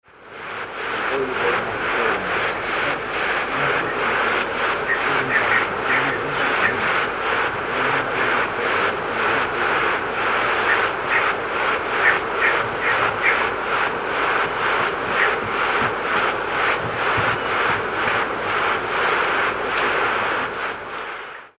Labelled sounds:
Grey-chinned Hermit (Phaethornis griseogularis)
- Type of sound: song, song at lek
- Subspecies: griseogularis
- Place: Zamora-Chinchipe: Río Bombuscaro, Ecuador
- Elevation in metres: 1000
- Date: 1995-12-14 06:30